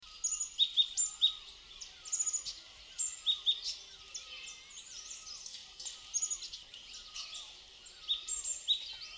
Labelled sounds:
Himalayan Black-lored Tit (Machlolophus xanthogenys)
- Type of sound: song
- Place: Bhimtal, Nainital, Uttarakhand, India
- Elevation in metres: 1500
- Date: 2016-04-03 11:40